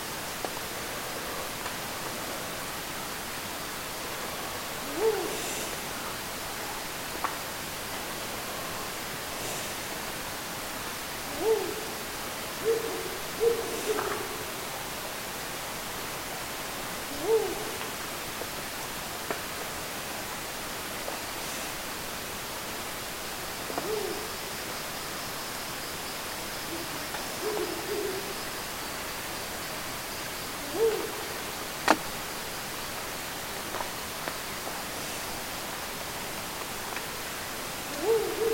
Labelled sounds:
African Wood Owl (Strix woodfordii)
- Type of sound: call